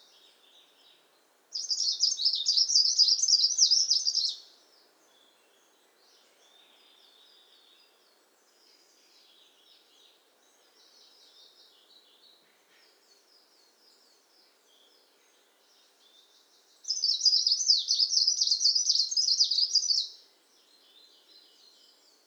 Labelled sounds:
Two-barred Warbler (Phylloscopus plumbeitarsus)
- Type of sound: song